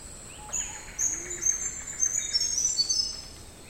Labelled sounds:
Rufous Fantail (Rhipidura rufifrons)
- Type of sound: song
- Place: Lake Eacham, Tablelands Regional, Queensland, Australia
- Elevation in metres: 750
- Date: 2020-02-28 08:30